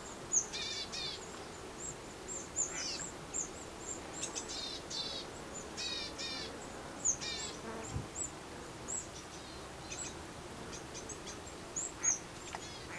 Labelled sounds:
Willow Tit (Poecile montanus)